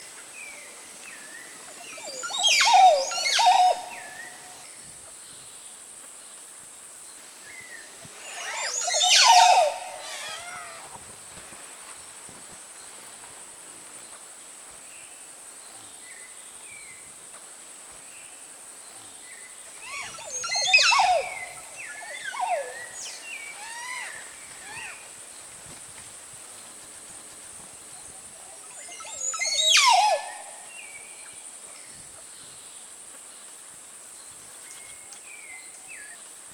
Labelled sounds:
Montezuma Oropendola (Psarocolius montezuma)
- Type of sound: call
- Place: Isla Colon, Bocas del Toro, Panama
- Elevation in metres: 5
- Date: 2008-05-25 11:13